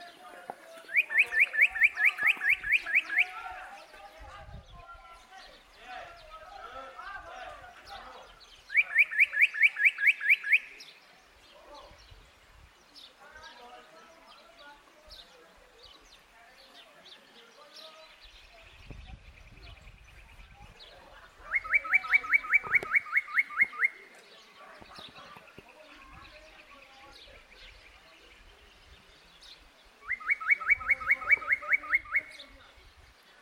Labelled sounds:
Eastern Rock Nuthatch (Sitta tephronota)
- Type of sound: call
- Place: Pamanar, Khuzestan Province, Iran
- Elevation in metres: 340
- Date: 2019-02-14 11:00